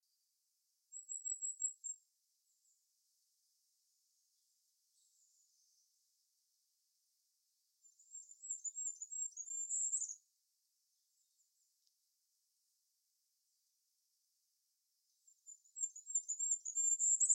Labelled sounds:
Common Firecrest (Regulus ignicapilla)
- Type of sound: song
- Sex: male
- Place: Stratford-on-Avon District (near Tanworth in Arden), Warwickshire, England, United Kingdom
- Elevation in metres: 140
- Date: 2014-03-18 10:30
- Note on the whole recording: Song very similar to a Goldcrest, High pass filter, noise reduction, very vocal male bird